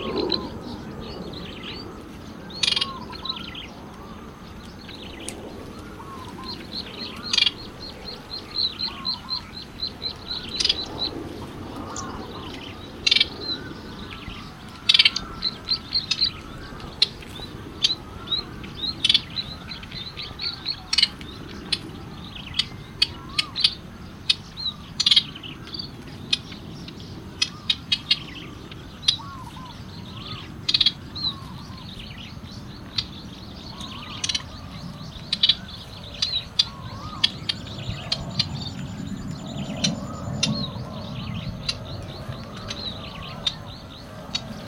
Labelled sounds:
Oriental Reed Warbler (Acrocephalus orientalis)
- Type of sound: call